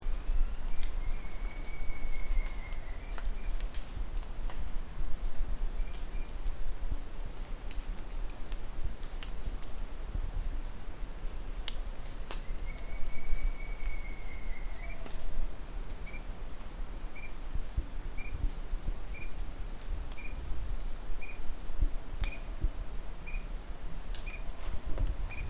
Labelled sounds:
Cocoa Woodcreeper (Xiphorhynchus susurrans)
- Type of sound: song
- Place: Santa Fé de Antioquia, Antioquia, Colombia
- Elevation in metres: 700
- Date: 2017-06-23 16:00
- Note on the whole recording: Continuation of the cut XC433566 .After five minutes